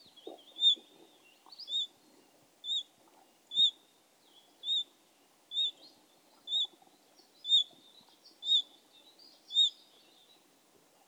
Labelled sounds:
Red-breasted Flycatcher (Ficedula parva)
- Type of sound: call